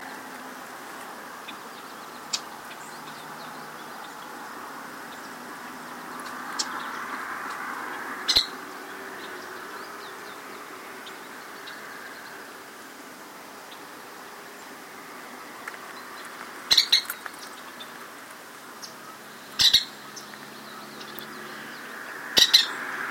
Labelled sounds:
Virginia Rail (Rallus limicola)
- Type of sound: call
- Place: Peterborough, Peterborough County, Ontario, Canada
- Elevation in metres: 220
- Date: 2016-08-01 06:30